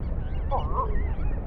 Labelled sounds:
Reddish Egret (Egretta rufescens)
- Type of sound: call
- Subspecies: dickeyi
- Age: adult
- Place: Paredones, Ahome, Sinaloa, Mexico
- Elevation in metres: 0
- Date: 2020-04-18 09:00